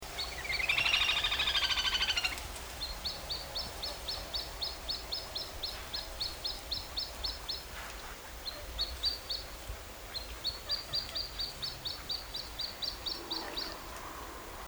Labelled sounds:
Little Grebe (Tachybaptus ruficollis)
- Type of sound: begging call, call
- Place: Flix, La Ribera d'Ebre, Catalunya, Spain
- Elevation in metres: 40
- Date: 2021-07-26 09:30